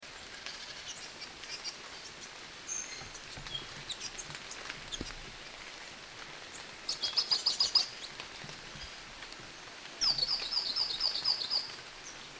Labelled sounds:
Large-billed Scrubwren (Sericornis magnirostra)
- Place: Julatten, Queensland, Australia
- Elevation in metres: 650
- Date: 2021-04-08 14:30
- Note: Two birds calling from undergrowth beside a road during rain